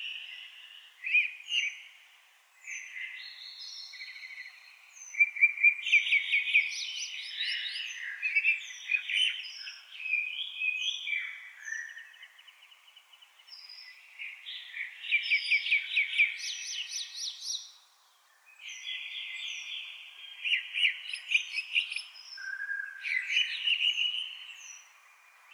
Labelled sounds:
Chinese Blackbird (Turdus mandarinus)